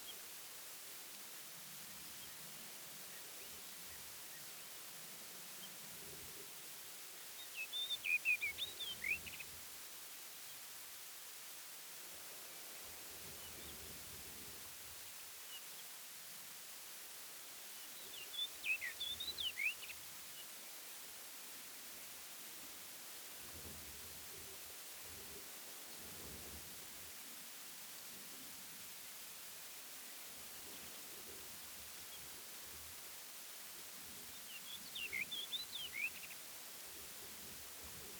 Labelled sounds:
Common Rock Thrush (Monticola saxatilis)